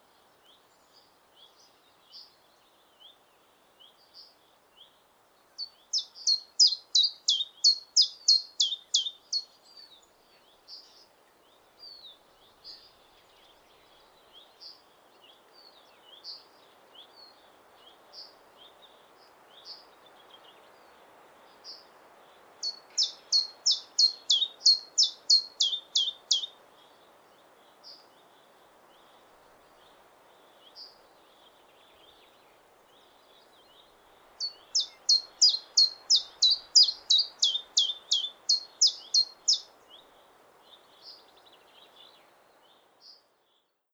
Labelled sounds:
Common Chiffchaff (Phylloscopus collybita)
- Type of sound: song